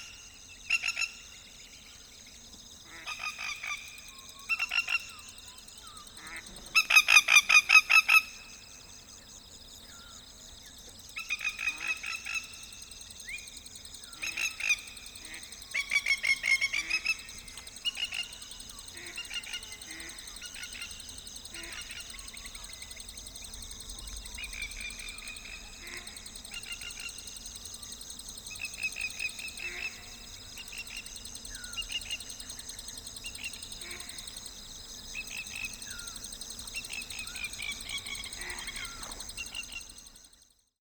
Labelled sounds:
Masked Lapwing (Vanellus miles)
- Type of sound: call